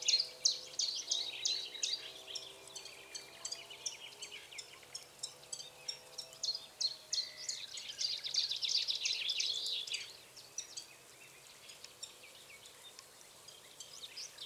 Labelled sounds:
Common Chiffchaff (Phylloscopus collybita)
- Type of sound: song